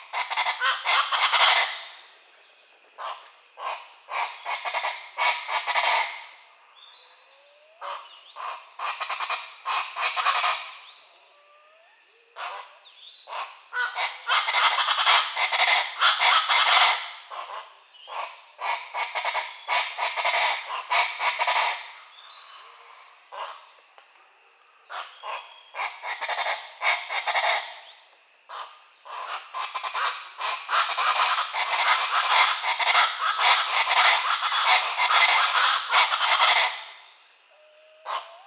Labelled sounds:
Colombian Chachalaca (Ortalis columbiana)
- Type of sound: song